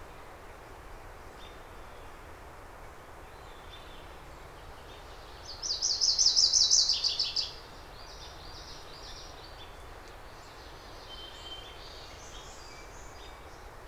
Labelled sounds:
MacGillivray's Warbler (Geothlypis tolmiei)
- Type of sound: song